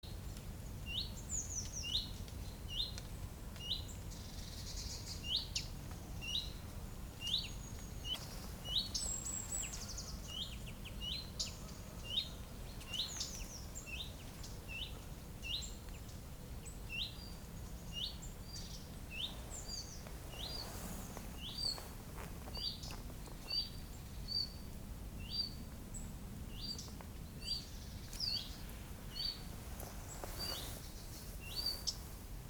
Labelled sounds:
Common Redstart (Phoenicurus phoenicurus)
- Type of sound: call
- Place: Urzhumka, Zvenigovsky District, Mari El Republic, Russian Federation
- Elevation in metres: 60
- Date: 2013-09-13 09:00